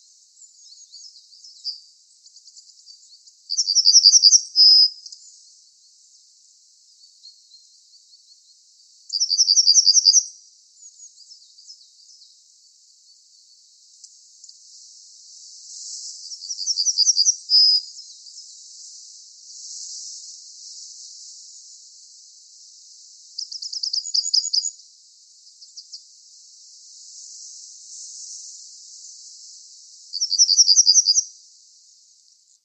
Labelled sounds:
Yellowhammer (Emberiza citrinella)